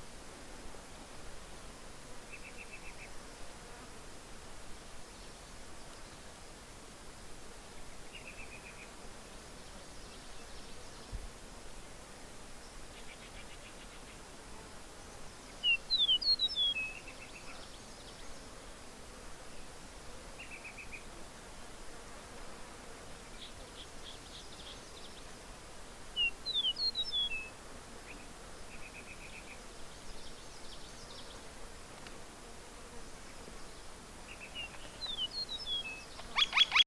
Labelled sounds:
Eastern Meadowlark (Sturnella magna)
- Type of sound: song